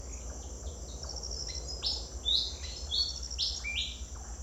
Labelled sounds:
Malaysian Pied Fantail (Rhipidura javanica)
- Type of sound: song
- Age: adult
- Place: Hutan Simpan Banjar Utara, Tanjung Karang, Selangor, Malaysia
- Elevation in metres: 0
- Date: 2020-03-27 06:00